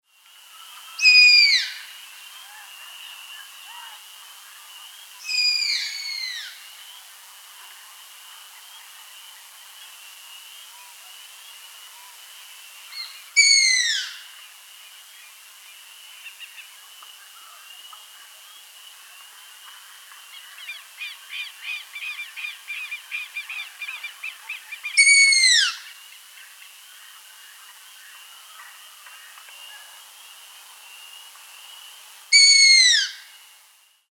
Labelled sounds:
Striped Owl (Asio clamator)
- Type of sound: song
- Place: Saladillo-Monte Batain, Buenos Aires, Argentina